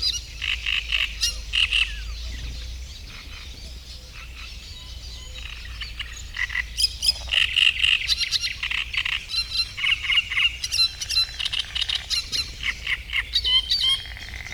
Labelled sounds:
Great Reed Warbler (Acrocephalus arundinaceus)
- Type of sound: song